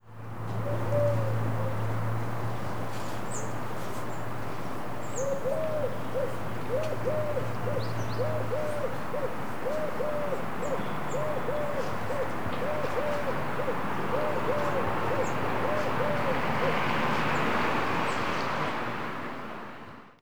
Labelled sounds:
Eurasian Collared Dove (Streptopelia decaocto)
- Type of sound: song
- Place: Kauniainen, Salo, Southwest Finland, Finland
- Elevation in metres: 10
- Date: 2018-01-13 13:02